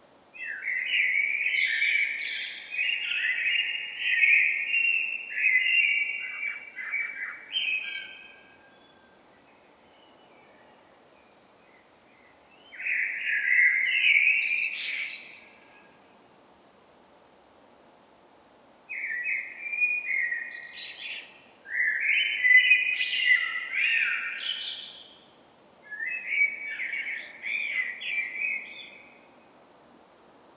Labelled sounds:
Common Blackbird (Turdus merula)